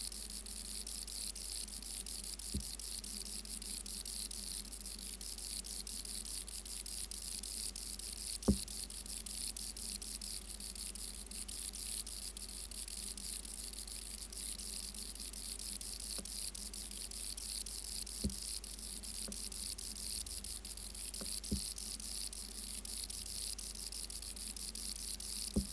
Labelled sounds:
Chorthippus karelini
- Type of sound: courtship song